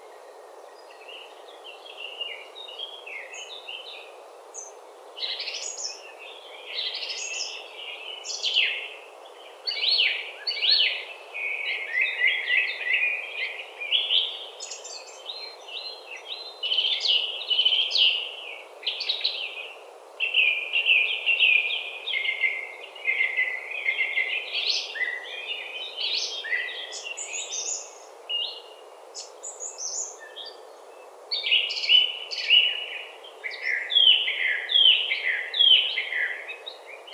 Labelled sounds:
Song Thrush (Turdus philomelos)
- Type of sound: song